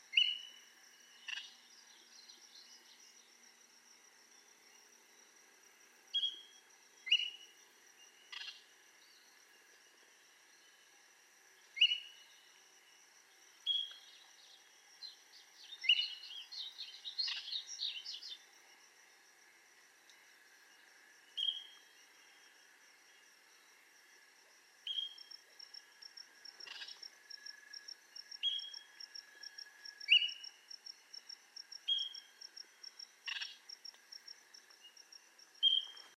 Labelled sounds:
Streak-backed Oriole (Icterus pustulatus)
- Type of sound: dawn song